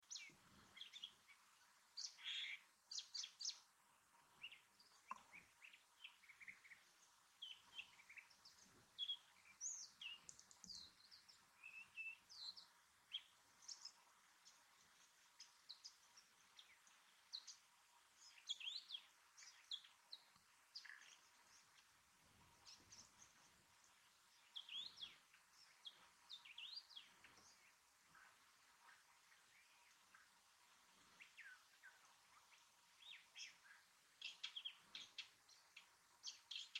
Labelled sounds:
Lesser Grey Shrike (Lanius minor)
- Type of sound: song
- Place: Lar, Fars Province, Iran
- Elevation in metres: 800
- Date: 2019-05-15 10:30